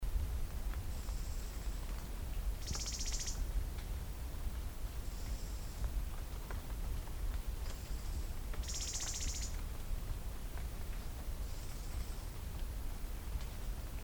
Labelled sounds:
Star-throated Antwren (Rhopias gularis)
- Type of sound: call
- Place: Parque Nacional Itatiaia (Hotel Simon), Rio de Janeiro, Brazil
- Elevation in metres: 1080
- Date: 2004-02-25